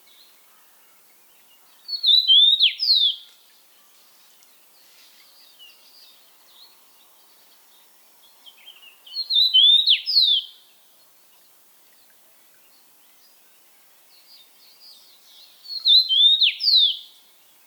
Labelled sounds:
Common Rosefinch (Carpodacus erythrinus)